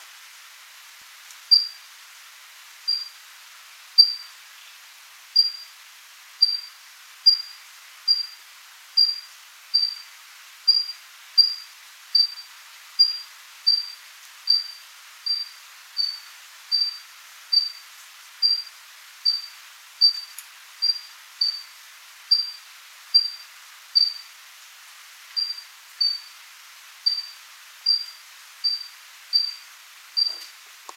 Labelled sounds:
Sakhalin Leaf Warbler (Phylloscopus borealoides)
- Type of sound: call
- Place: Phu Wiang NP, Khon Kaen, Thailand
- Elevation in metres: 300
- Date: 2022-12-14 10:00
- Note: Average Frequency is 4.7-4.8 kHz to distinguish from Pale-legged Leaf Warbler